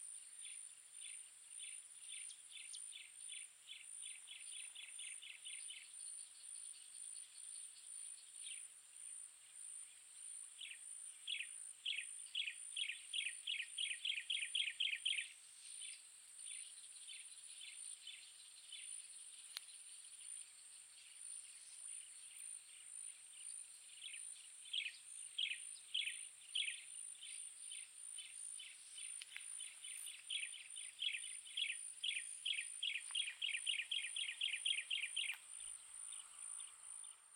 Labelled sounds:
Little Rush Warbler (Bradypterus baboecala)
- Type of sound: song